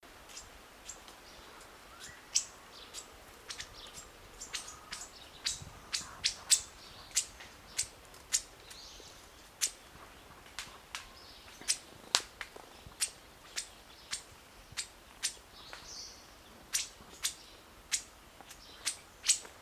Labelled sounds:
Sao Tome Weaver (Ploceus sanctithomae)
- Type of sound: call, song
- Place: Bom Successo, Sao Tome
- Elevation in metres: 130
- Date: 2016-07-31 14:04